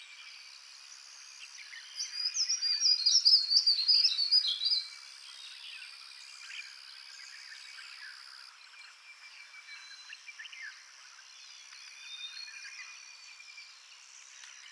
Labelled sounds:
Verditer Flycatcher (Eumyias thalassinus)
- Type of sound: song
- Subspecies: thalassinus
- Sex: male
- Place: Pak Sha O, Sai Kung District, New Territories, Hong Kong, China
- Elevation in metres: 70
- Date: 2015-03-14 09:00
- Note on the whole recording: Edge of evergreen broadleaf secondary forest. Normalised, 24dB HP 1kHz